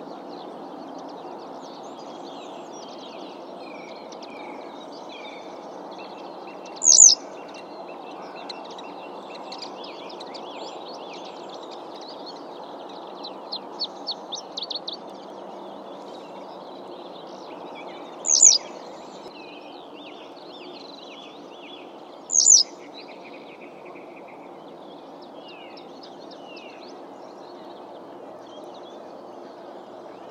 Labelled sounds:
Western Yellow Wagtail (Motacilla flava)
- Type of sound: call